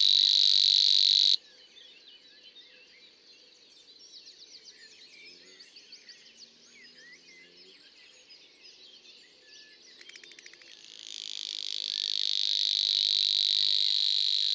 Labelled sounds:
Savi's Warbler (Locustella luscinioides)